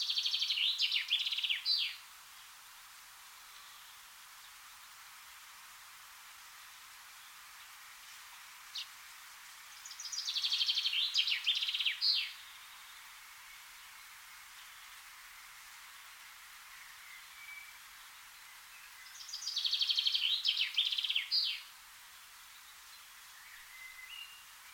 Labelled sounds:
Common Chaffinch (Fringilla coelebs)
- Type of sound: song